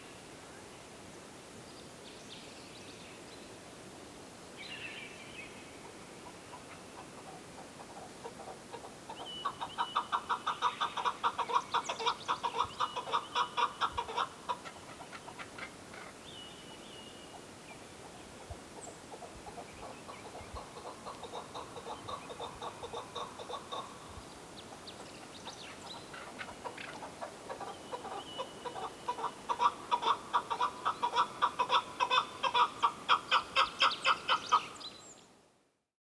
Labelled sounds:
Chukar Partridge (Alectoris chukar)
- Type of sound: song